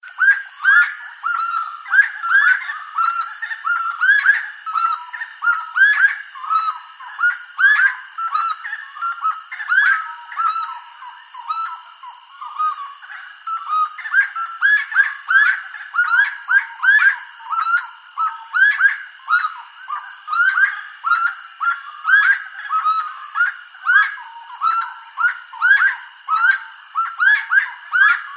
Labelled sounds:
Slaty-breasted Wood Rail (Aramides saracura)
- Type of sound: song
- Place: Reserva Ecológica de Guapi Açu (REGUA), RJ, Brazil
- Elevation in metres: 30
- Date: 2015-08-29 17:50